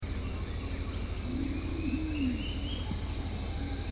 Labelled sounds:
Green Imperial Pigeon (Ducula aenea)
- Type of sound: song
- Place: Kinabatangan District (near Kinabatangan), Bahagian Sandakan, Sabah, Malaysia
- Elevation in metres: 20
- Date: 2022-05-29 06:30